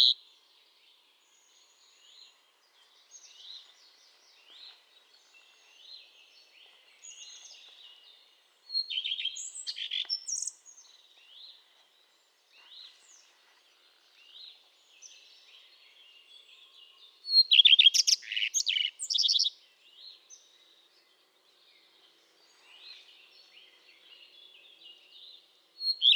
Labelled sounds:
Common Redstart (Phoenicurus phoenicurus)
- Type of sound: song